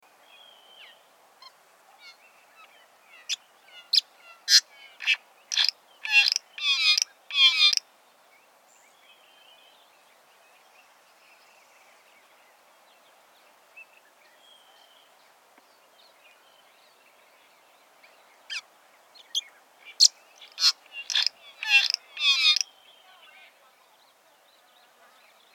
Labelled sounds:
Lesser Striped Swallow (Cecropis abyssinica)
- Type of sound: song
- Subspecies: unitatis
- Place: Mkhuze Game Reserve, Kwazulu-Natal, South Africa
- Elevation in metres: 120
- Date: 2019-11-05 13:16